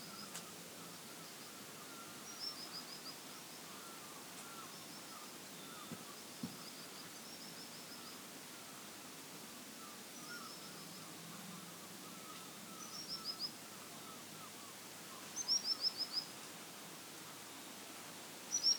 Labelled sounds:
Common Sandpiper (Actitis hypoleucos)